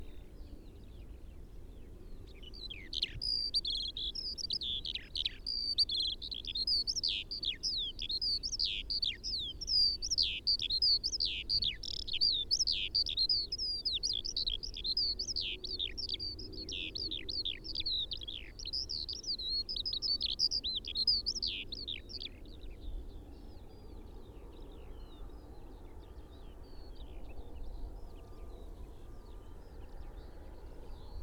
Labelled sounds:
Eurasian Skylark (Alauda arvensis)
- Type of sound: song
- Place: Ryedale District (near West Heslerton), North Yorkshire, England, United Kingdom
- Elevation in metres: 170
- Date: 2016-05-09 08:23